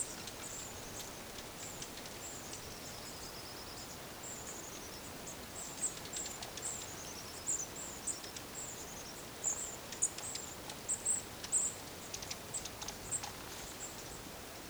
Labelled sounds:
Long-tailed Tit (Aegithalos caudatus)